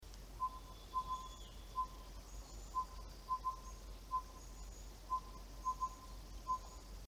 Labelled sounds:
Collared Owlet (Taenioptynx brodiei)
- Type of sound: call, song
- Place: Loleygaon, West Bengal, India
- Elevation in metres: 1700
- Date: 2018-04-15 09:25